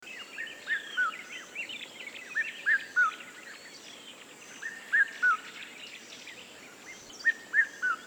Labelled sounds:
Red-chested Cuckoo (Cuculus solitarius)
- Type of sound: song
- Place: Ruma National Park, Kenya
- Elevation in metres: 1200
- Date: 2020-03-06 14:00